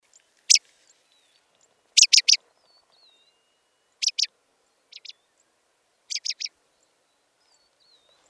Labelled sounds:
African Pipit (Anthus cinnamomeus)
- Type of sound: flight call
- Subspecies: bocagii
- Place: Vlakfontein, City of Tshwane Metropolitan Municipality, Gauteng, South Africa
- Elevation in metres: 1400
- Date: 2006-12-10 07:00